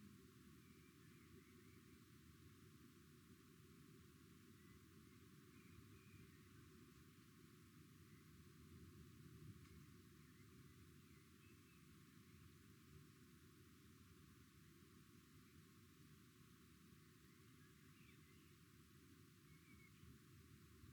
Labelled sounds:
Common Blackbird (Turdus merula)
- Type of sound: dawn song